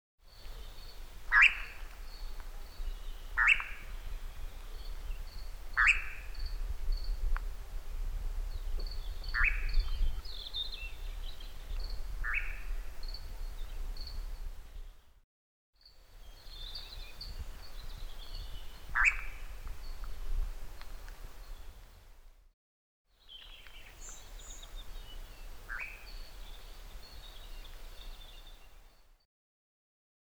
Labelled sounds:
European Nightjar (Caprimulgus europaeus)
- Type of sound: call, flight call
- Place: Gmina Chorzele, Przasnysz County, mazowieckie, Poland
- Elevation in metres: 170
- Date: 2019-05-25 21:30